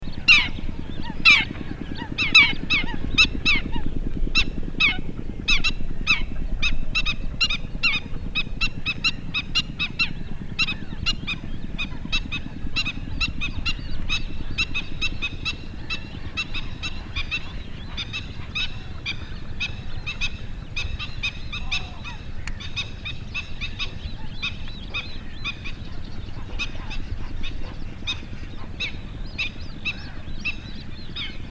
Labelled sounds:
Black-winged Stilt (Himantopus himantopus)
- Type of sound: flight call
- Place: Fujin Hei Yupao National Wetlands Park, Heilongjiang, China
- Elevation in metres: 60
- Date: 2012-07-04 04:20